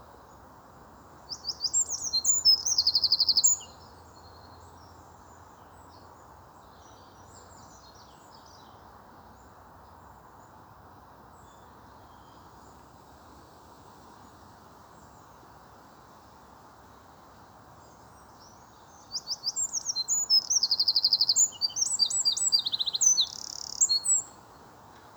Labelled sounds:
Eurasian Wren (Troglodytes troglodytes)
- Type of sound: song
- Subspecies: indigenus
- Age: adult
- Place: Clifton, York, England, United Kingdom
- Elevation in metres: 10
- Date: 2023-06-05 07:25